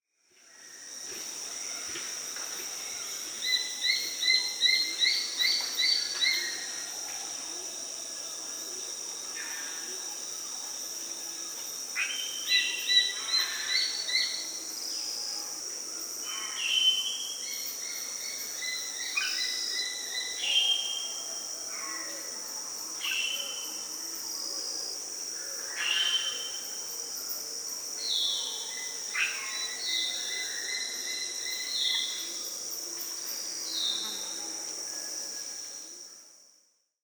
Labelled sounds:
Variable Goshawk (Accipiter hiogaster)
- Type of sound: song
- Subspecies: leucosomus
- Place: near Malagufuk, Klasow Valley, Sorong, Papua Barat, Indonesia
- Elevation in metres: 100
- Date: 2019-08-19 09:00